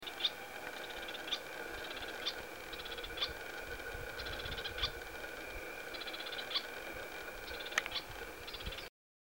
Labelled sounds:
Rufous-capped Spinetail (Synallaxis ruficapilla)
- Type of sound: call
- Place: Itagiba, São Francisco de Paula, Rio Grande so Sul, Brazil
- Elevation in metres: 440
- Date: 2013-07-13 14:30